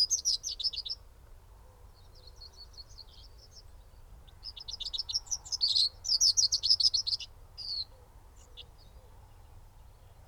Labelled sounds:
Yellowhammer (Emberiza citrinella)
- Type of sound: song